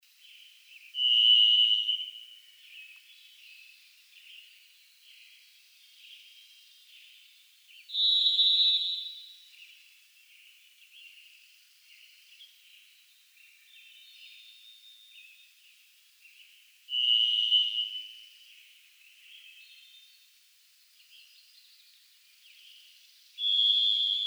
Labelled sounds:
Varied Thrush (Ixoreus naevius)
- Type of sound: song
- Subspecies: meruloides
- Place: Beaver Lake Recreation Site, Liard Highway Km 10, British Columbia, Canada
- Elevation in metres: 550
- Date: 2014-06-15 02:58
- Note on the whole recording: singing from the canopy of tall boreal forest